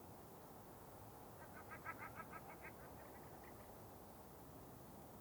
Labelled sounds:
Common Shelduck (Tadorna tadorna)
- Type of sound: nocturnal flight call
- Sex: female
- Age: adult
- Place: Amersfoort, Amersfoort, Utrecht, Netherlands
- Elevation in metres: 30
- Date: 2021-03-28 23:43